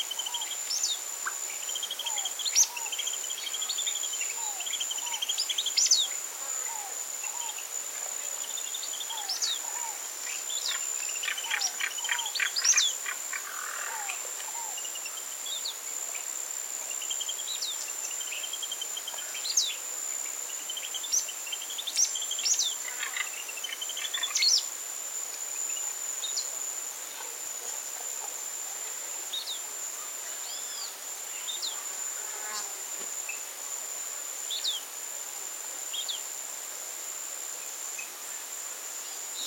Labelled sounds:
Southern Scrub Flycatcher (Sublegatus modestus)